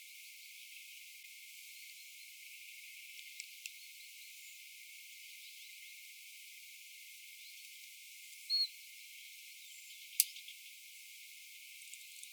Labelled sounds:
Common Chiffchaff (Phylloscopus collybita)
- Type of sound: call